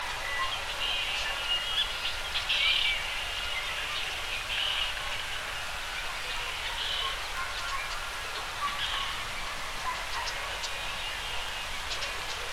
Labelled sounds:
Aztec Rail (Rallus tenuirostris)
- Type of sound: call
- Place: Almoloya marshes, México, Mexico
- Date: 2003-04-18 18:30